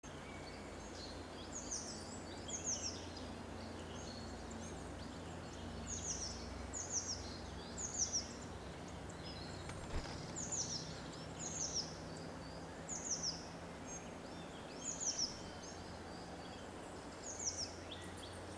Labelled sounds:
Eurasian Blue Tit (Cyanistes caeruleus)
- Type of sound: song
- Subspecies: raddei
- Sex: male
- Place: Lerik, Ardabil Province, Azerbaijan
- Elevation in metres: 1100
- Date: 2019-04-05 14:00